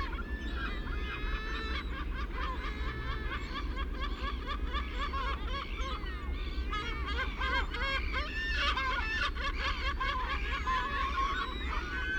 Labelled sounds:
Black-headed Gull (Chroicocephalus ridibundus)